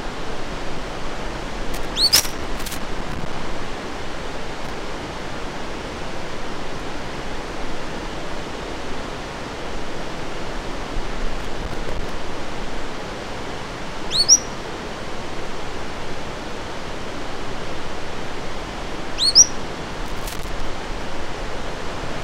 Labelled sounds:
Cordilleran Flycatcher (Empidonax occidentalis)
- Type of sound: call